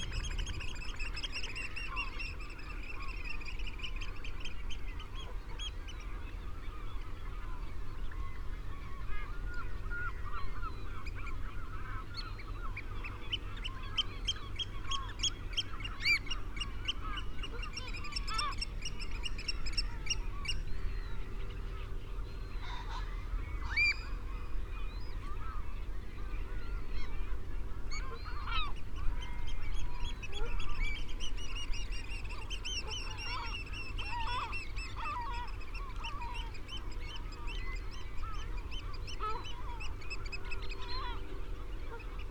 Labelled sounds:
Eurasian Oystercatcher (Haematopus ostralegus)